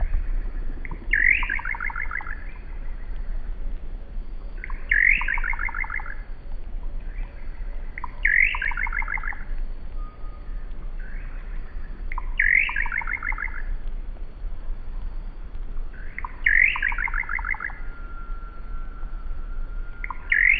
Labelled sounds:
Little Nightjar (Setopagis parvula)
- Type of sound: song
- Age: adult
- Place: Vaca Diez, Departamento del Beni, Bolivia
- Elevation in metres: 160
- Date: 2021-09-02 5:58